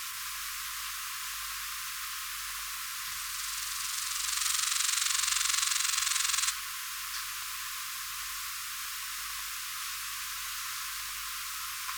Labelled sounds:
Lesser Predatory Bush-cricket (Saga campbelli)
- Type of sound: calling song
- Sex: male
- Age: adult
- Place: Thessaloniki, Umg. Thessaloniki, Greece
- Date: 1987-08-14
- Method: studio recording
- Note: Filename: saca8703.wav; tape no.: U42/85r